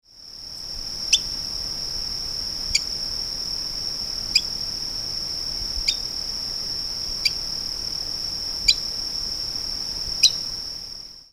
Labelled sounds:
Rufous-collared Sparrow (Zonotrichia capensis)
- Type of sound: call
- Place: Praia Grande - Santa Catarina, Brazil
- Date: 2012-05-10 16:14